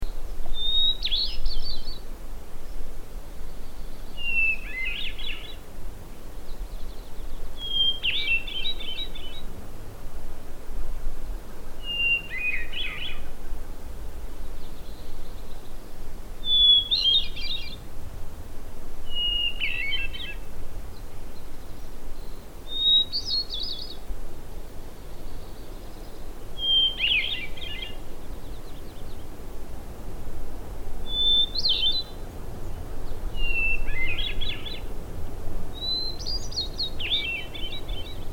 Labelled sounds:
Hermit Thrush (Catharus guttatus)
- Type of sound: song
- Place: Maverick Pt Rd, Manti-La Sal National Forest, San Juan County, Utah, United States
- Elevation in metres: 2400
- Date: 2014-06-06 19:48
- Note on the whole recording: Bird singing in ponderosa pine forest, about 25m from mic. Signal amplified a few dB